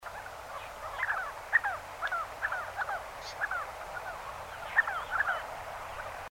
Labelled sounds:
Spotted Sandgrouse (Pterocles senegallus)
- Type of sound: flight call
- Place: Tata, Guelmim-Es Semara, Morocco
- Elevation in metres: 500
- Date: 2016-04-24 08:30
- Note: small group of the 404 spotted sandgrouse seen that morning